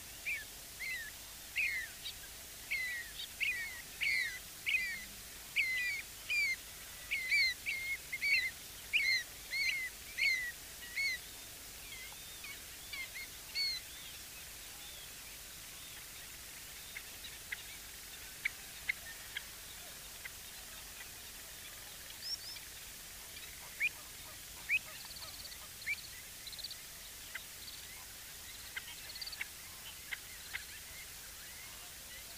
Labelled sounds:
Pied Avocet (Recurvirostra avosetta)
- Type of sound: call